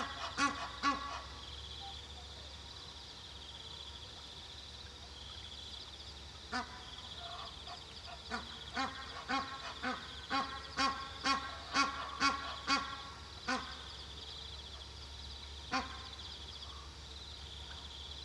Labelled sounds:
Egyptian Goose (Alopochen aegyptiaca)
- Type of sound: call